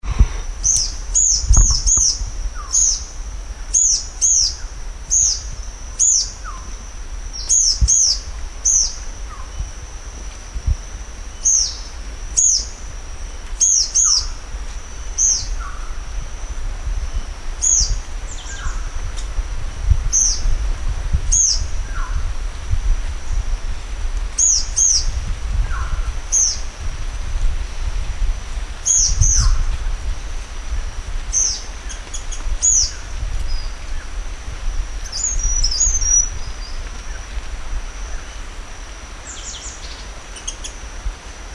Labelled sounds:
Yellow-breasted Warbler (Phylloscopus montis)
- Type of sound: call, song
- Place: Subo, Apui, Alor, Indonesia
- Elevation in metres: 1100
- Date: 2009-09-09